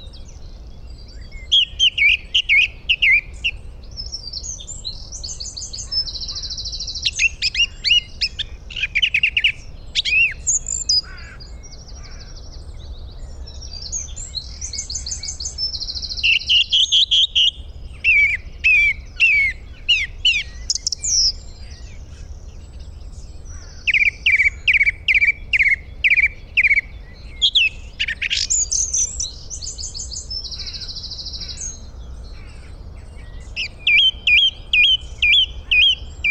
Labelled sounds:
Song Thrush (Turdus philomelos)
- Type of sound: song